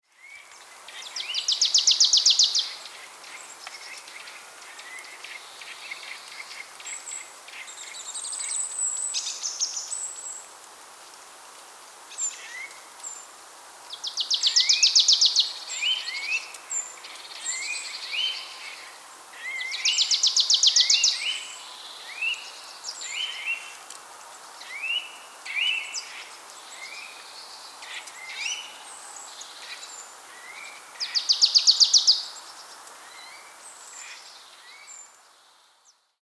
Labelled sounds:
Marsh Tit (Poecile palustris)
- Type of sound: song
- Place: Naturpark Stromberg-Heuchelberg, Baden-Württemberg, Germany
- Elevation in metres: 400
- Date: 2015-01-26